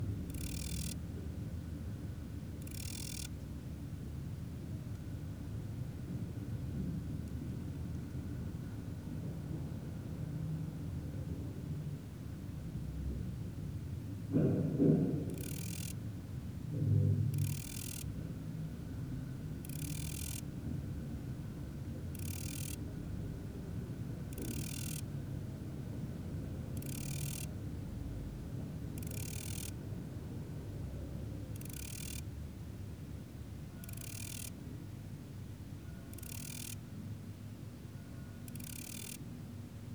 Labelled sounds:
Lusitanian Pygmy Wart-biter (Ctenodecticus lusitanicus)
- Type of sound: calling song
- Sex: male
- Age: adult
- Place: Guarda, Serra da Estrela, Argentiera, 2012-08-08 loc.1, Portugal
- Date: 2012-08-09 09:52
- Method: studio recording
- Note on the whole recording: Animal 1, 25°C